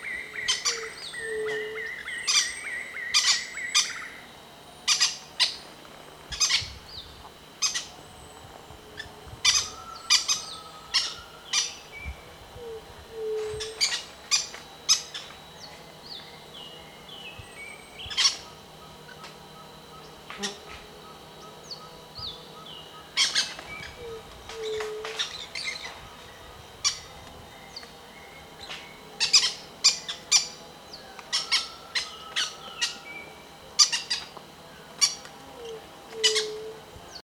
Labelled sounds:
Green-cheeked Parakeet (Pyrrhura molinae)
- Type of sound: call
- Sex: female, male
- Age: adult
- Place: Vila Bela da Santíssima Trindade, State of Mato Grosso, Brazil
- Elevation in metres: 200
- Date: 2020-11-06 08:00